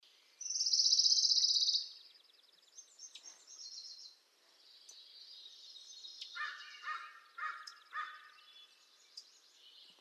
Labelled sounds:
Orange-crowned Warbler (Leiothlypis celata)
- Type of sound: song
- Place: Meziadin Lake Provincial Park, British Columbia, Canada
- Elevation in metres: 260
- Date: 2014-06-25 06:09
- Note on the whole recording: a rather dull Orange-crowned, i.e., more like orestera than lutescens, and this location is on the inside of the "coast range," but lowland; but orestera is not known from nearby Alaska and this locale is close to definite lutescens; so ???; Individual No 2 recorded here